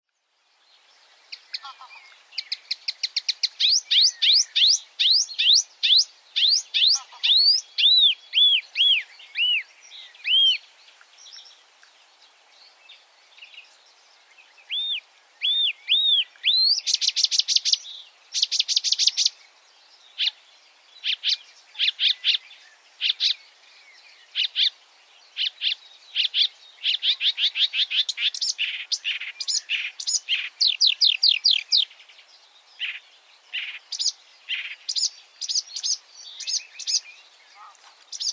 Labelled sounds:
Marsh Warbler (Acrocephalus palustris)
- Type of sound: song
- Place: Rode Pad k1b, Meijendel, Wassenaar, ZH, Netherlands
- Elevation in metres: 4
- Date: 2011-05-30 05:10